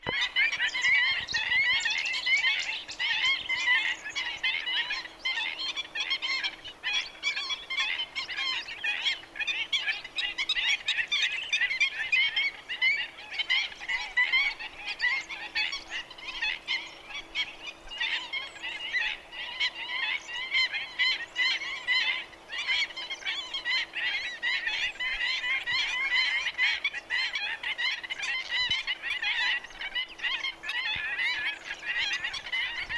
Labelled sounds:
Black-winged Stilt (Himantopus himantopus)
- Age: adult
- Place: Fuente de Piedra (Laguna), Spain
- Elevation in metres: 420
- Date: 2021-02-18 10:00
- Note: Grupo peleándose